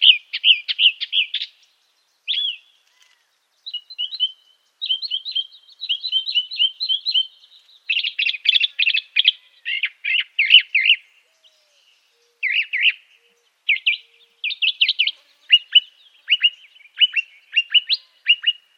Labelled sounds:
Northern Mockingbird (Mimus polyglottos)
- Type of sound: song